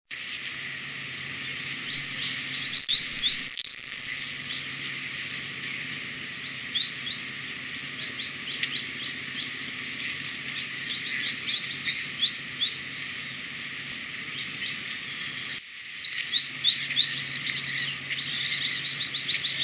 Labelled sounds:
Masked Gnatcatcher (Polioptila dumicola)
- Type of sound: song
- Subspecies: dumicola
- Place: Reserva Ecológica Costanera Sur, Buenos Aires, Argentina
- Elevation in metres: 0
- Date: 2005-07-10